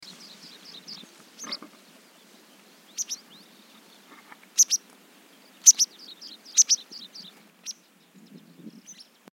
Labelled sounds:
White Wagtail (Motacilla alba)
- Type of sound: flight call
- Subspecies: leucopsis
- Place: Fujin Hei Yupao National Wetlands Park, Heilongjiang, China
- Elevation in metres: 60
- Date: 2012-07-04 08:10